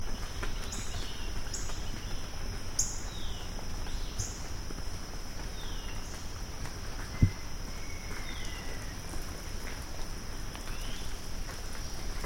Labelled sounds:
Slate-colored Grosbeak (Saltator grossus)
- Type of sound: call
- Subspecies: grossus
- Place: Ridge south of Miazi, Nangaritza, Zamora-Chinchipe, Ecuador
- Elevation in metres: 1100
- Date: 2020-02-02 08:55